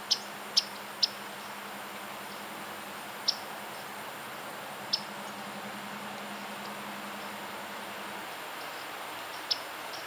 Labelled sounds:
Myrtle Warbler (Setophaga coronata)
- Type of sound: call